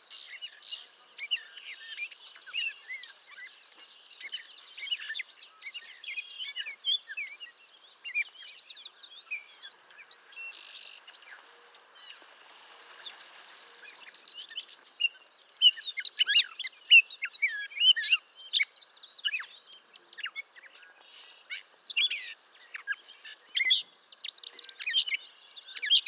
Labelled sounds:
Grey Catbird (Dumetella carolinensis)